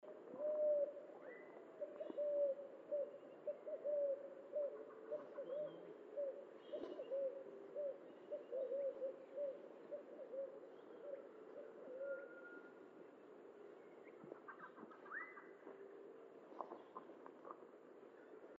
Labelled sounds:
Red-billed Pigeon (Patagioenas flavirostris)
- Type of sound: song
- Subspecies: flavirostris
- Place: Paval, Chiapas, Mexico
- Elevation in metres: 400
- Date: 2015-03-28 17:02